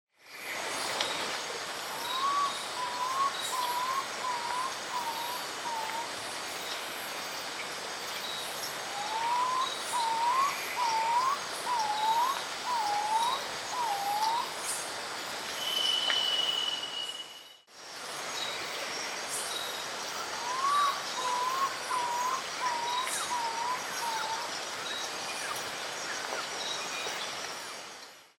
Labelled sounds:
Dwarf Fruit Dove (Ptilinopus nainus)
- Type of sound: call
- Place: Binai River, West Sepik Province, Papua New Guinea
- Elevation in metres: 400
- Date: 2010-02-22 18:25
- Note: c.60s silence removed from between calls